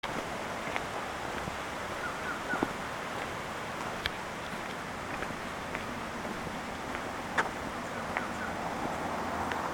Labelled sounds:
Orange-breasted Trogon (Harpactes oreskios)
- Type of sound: flight call
- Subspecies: stellae
- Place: Pa La-U Waterfall (near Tambon Huai Sat Yai), Amphoe Hua Hin, Chang Wat Prachuap Khiri Khan, Thailand
- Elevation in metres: 340
- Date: 2016-01-27 10:30